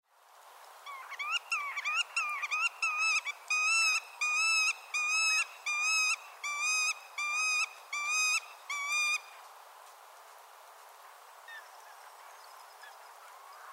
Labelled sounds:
Black-tailed Godwit (Limosa limosa)
- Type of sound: call, song
- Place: Bieslandse Bovenpolder, Delft, ZH, Netherlands
- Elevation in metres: -2
- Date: 2012-03-12 10:00
- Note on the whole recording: Pre-breeding/stop-over gathering of some 160 birds in and around shallow water. Most utterings are reactions to arriving birds. Recording distance to closest group ca 20 m. [52.021, 4.388]